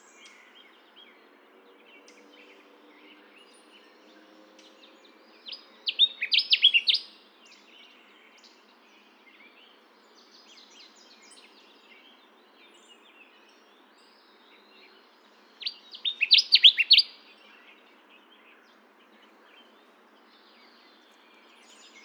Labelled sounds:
Connecticut Warbler (Oporornis agilis)
- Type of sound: song